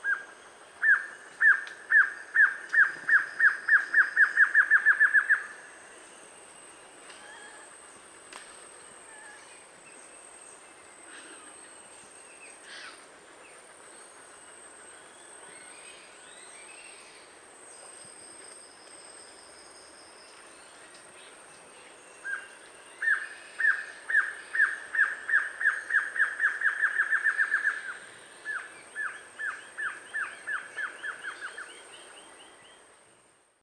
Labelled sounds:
Glossy Antshrike (Sakesphorus luctuosus)
- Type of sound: Song